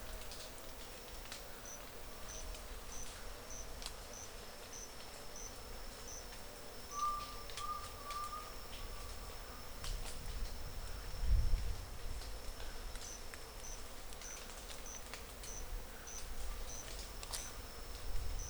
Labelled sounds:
Undulated Tinamou (Crypturellus undulatus)
- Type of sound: song